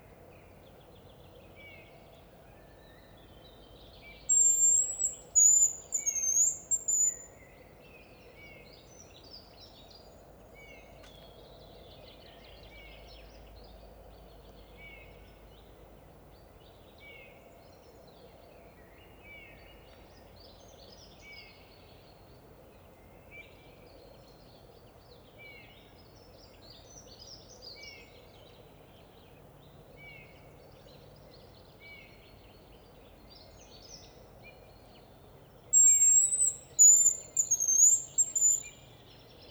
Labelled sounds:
Hazel Grouse (Tetrastes bonasia)
- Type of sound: song